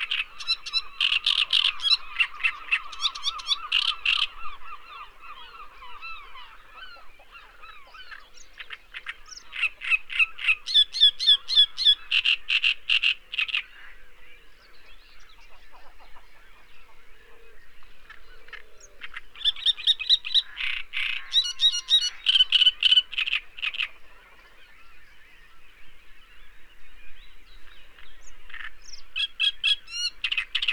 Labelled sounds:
Great Reed Warbler (Acrocephalus arundinaceus)
- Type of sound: song